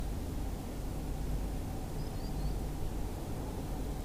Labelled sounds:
Common Sandpiper (Actitis hypoleucos)
- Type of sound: call
- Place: Hobro, Mariagerfjord Municipality, North Denmark Region, Denmark
- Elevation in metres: 20
- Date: 2022-08-08 23:32